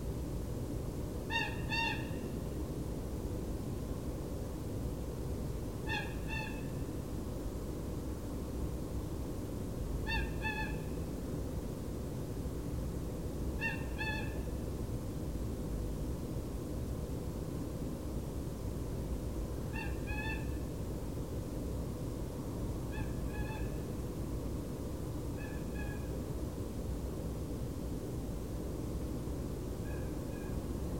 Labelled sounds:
Eurasian Coot (Fulica atra)
- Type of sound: flight call